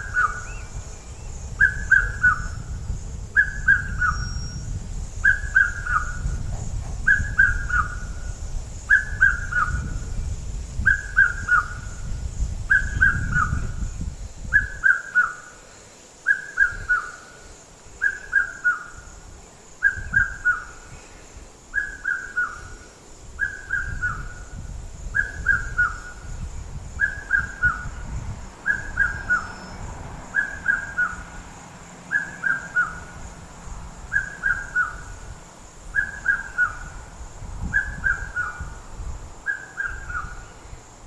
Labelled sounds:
Red-chested Cuckoo (Cuculus solitarius)
- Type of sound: song